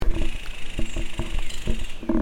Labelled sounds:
Red-crowned Woodpecker (Melanerpes rubricapillus)
- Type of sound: song
- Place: Santa Fé de Antioquia, Antioquia, Colombia
- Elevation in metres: 700
- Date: 2017-06-23 17:00
- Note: Almost sure same individual as XC433575, but from 20 meters away from that point.Same habitat conditions. Recording distance was 10 meters